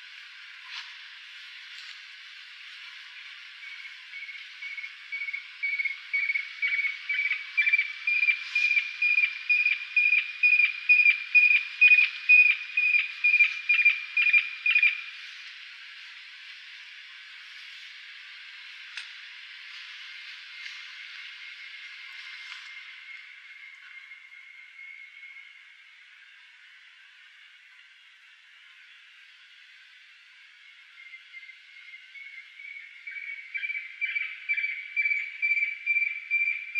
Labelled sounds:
Eared Quetzal (Euptilotis neoxenus)
- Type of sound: song